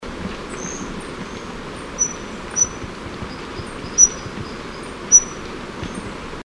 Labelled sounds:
Bluish Flowerpiercer (Diglossa caerulescens)
- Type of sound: call
- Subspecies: media
- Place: Napo: pass of Cord. de los Guacamayos, Ecuador
- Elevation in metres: 2300
- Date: 1991-09-27 15:00